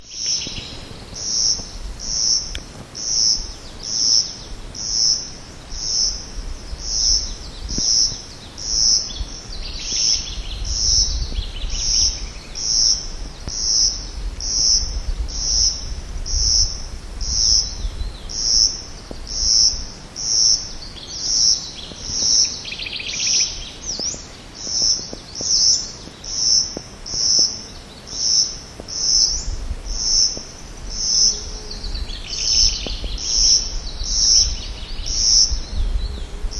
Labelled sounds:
Baikal Bush Warbler (Locustella davidi)
- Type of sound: song
- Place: Zeysky District, Amur Oblast, Russian Federation
- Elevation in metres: 550
- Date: 2014-06-16 07:30
- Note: at the nesting site